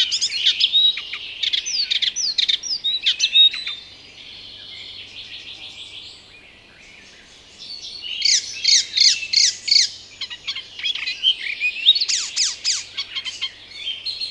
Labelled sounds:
Icterine Warbler (Hippolais icterina)